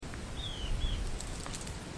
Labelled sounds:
Euler's Flycatcher (Lathrotriccus euleri)
- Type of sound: song
- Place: Banhado do Maçarico, Rio Grande, Rio Grande do Sul, Brazil
- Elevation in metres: 10
- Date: 2011-10-16 13:00
- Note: In small forest patch bordering wetland